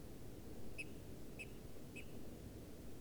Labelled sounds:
Water Rail (Rallus aquaticus)
- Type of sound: nocturnal flight call
- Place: Mios, Gironde, Nouvelle-Aquitaine, France
- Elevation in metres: 20
- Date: 2021-05-29 03:00